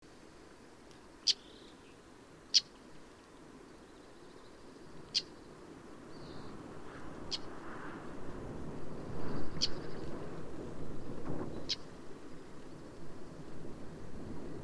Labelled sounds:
Marmora's Warbler (Curruca sarda)
- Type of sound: call, song
- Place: Monte Alba, Sardinia, Italy
- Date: 2007-04-05